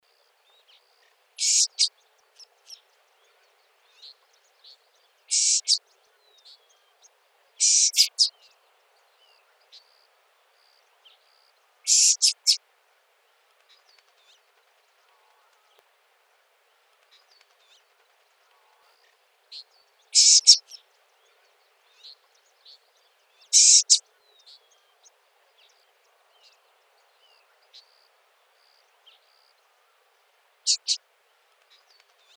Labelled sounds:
Drakensberg Prinia (Prinia hypoxantha)
- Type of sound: alarm call
- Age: adult
- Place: Pixley Ka Seme Local Municipality (near Wakkerstroom), Eastvaal District Council, Mpumalanga, South Africa
- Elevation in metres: 1700
- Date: 2006-07-01 06:30